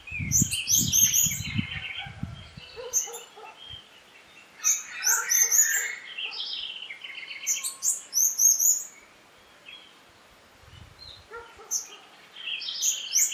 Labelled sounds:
Crowned Slaty Flycatcher (Griseotyrannus aurantioatrocristatus)
- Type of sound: song